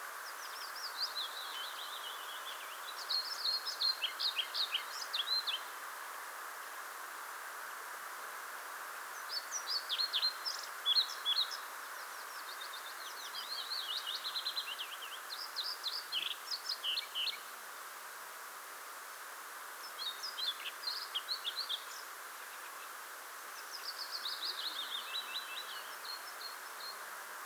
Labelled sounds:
Bluethroat (Luscinia svecica)
- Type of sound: song